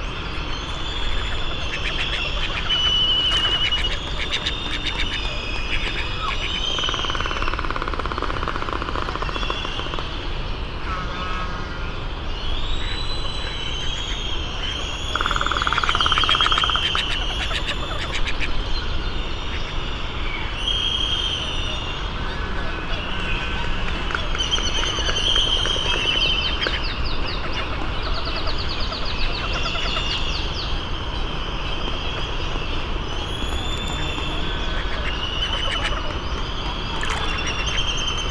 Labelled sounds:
Laysan Duck (Anas laysanensis)
- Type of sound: call